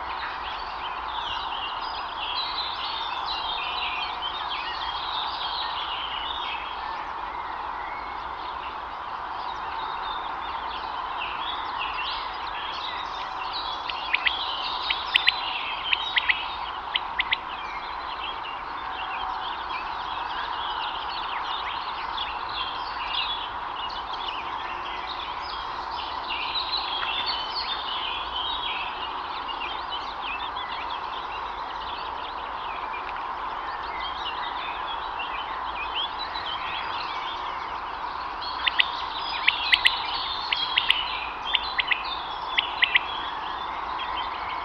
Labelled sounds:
Common Quail (Coturnix coturnix)
- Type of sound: flight call